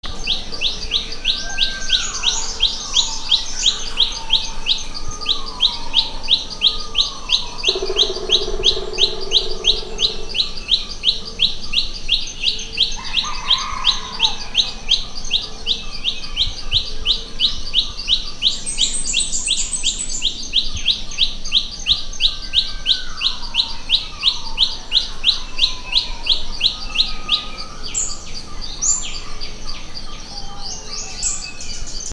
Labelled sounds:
Little Spiderhunter (Arachnothera longirostra)
- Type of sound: song
- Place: Seima Biodiversity Conservation Area - ONP Trail, Cambodia
- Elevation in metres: 130
- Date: 2012-03-19 09:30
- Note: typical monotonous series of calls of this species. Perched